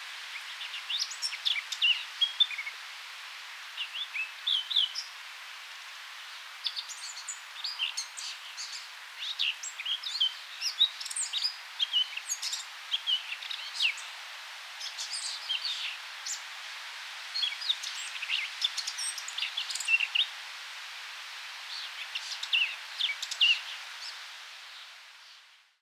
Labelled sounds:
Eurasian Blackcap (Sylvia atricapilla)
- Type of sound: song